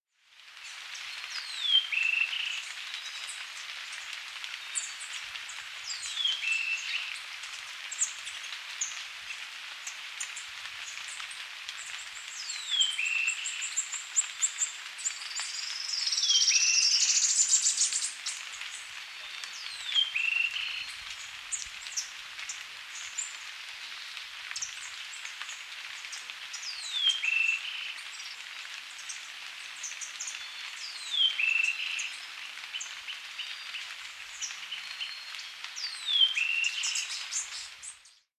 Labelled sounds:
Bronze-green Euphonia (Euphonia mesochrysa)